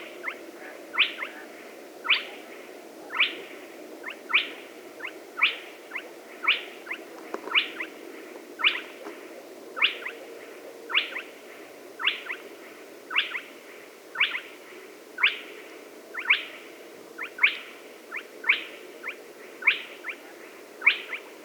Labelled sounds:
Spotted Crake (Porzana porzana)
- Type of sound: song